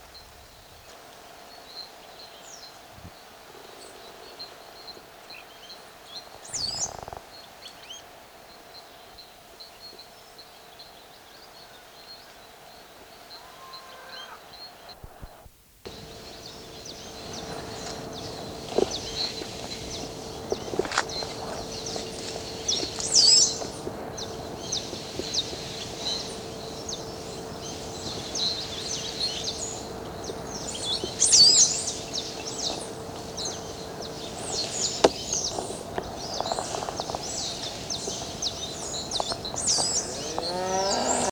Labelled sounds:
Black-cowled Saltator (Saltator nigriceps)
- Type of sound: song